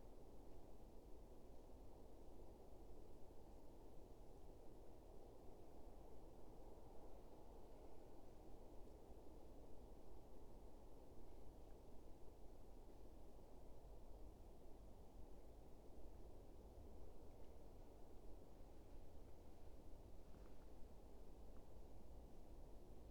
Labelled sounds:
Great Grey Owl (Strix nebulosa)
- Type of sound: song